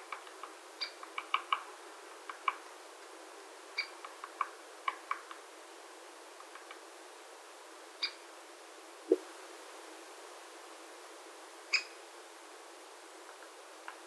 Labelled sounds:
Great Spotted Woodpecker (Dendrocopos major)